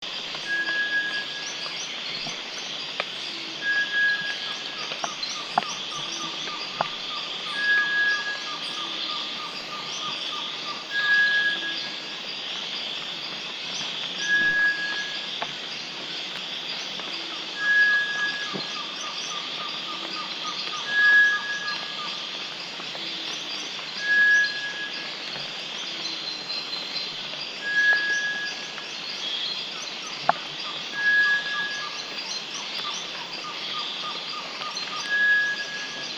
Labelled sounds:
Cinereous Tinamou (Crypturellus cinereus)
- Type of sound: song
- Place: Cujubim, Rondônia, Brazil
- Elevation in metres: 110
- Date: 2014-11-12 06:00
- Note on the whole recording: FCF1143 - Fonoteca Casa da Floresta